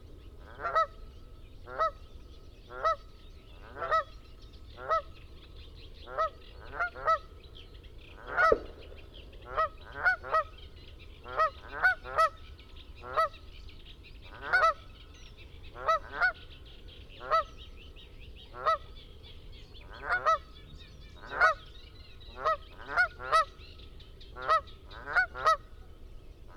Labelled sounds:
Cetti's Warbler (Cettia cetti)
- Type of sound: song